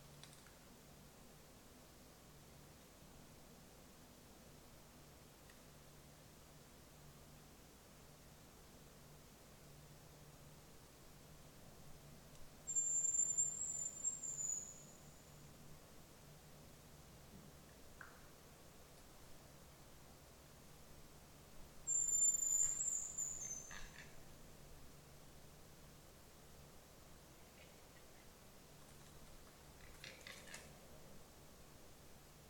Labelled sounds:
Hazel Grouse (Tetrastes bonasia)
- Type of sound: song